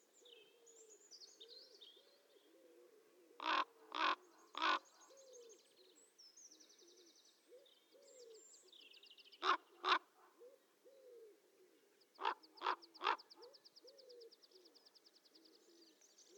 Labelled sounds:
Northern Raven (Corvus corax)
- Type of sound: call